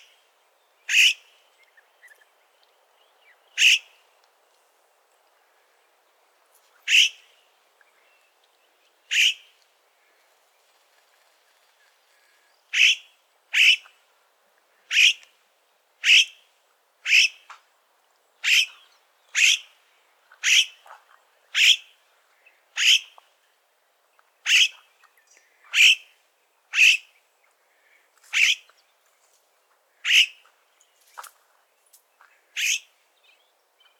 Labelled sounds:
Florida Scrub Jay (Aphelocoma coerulescens)
- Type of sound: call